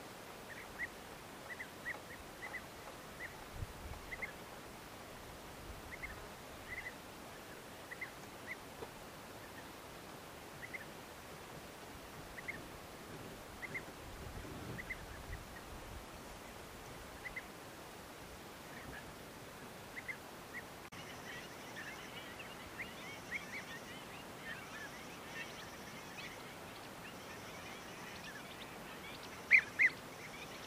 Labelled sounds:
European Bee-eater (Merops apiaster)